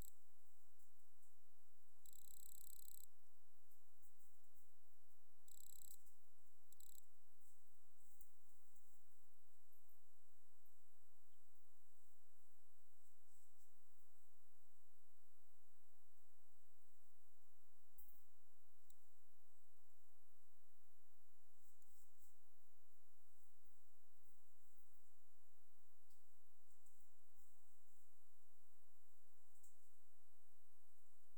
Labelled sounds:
Wood Cricket (Nemobius sylvestris)
- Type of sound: calling song